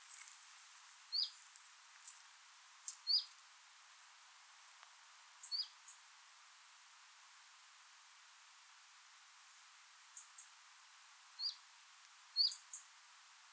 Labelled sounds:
Common Chiffchaff (Phylloscopus collybita)
- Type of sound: call